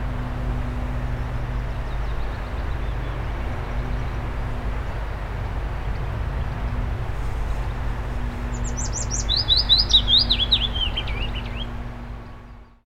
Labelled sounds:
Willow Warbler (Phylloscopus trochilus)
- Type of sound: song